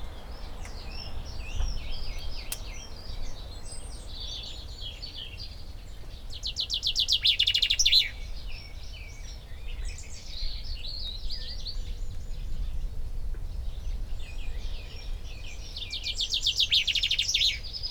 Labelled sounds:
Common Chaffinch (Fringilla coelebs)